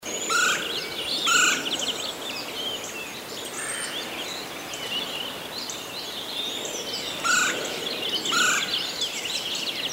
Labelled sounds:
Red-bellied Woodpecker (Melanerpes carolinus)
- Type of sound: call
- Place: Knoxville, Tennessee, United States
- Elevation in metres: 100
- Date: 2009-03-11